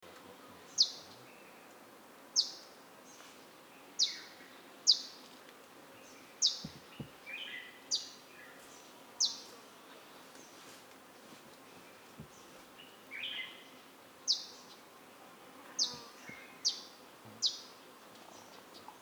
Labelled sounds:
Northern Double-collared Sunbird (Cinnyris reichenowi)
- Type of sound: call
- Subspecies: reichenowi
- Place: Gwassi Hills, Kenya
- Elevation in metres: 2100
- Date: 2017-03-27 11:00